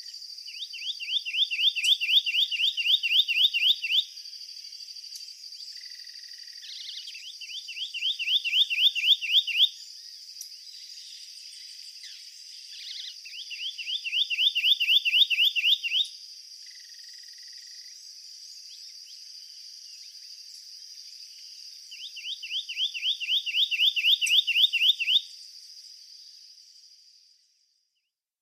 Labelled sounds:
Lemon-chested Greenlet (Hylophilus thoracicus)
- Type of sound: song